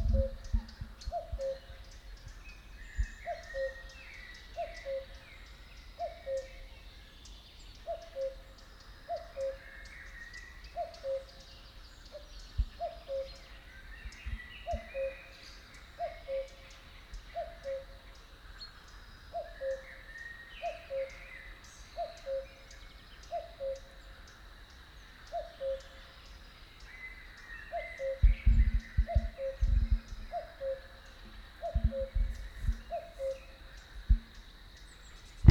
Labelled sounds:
Common Cuckoo (Cuculus canorus)
- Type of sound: song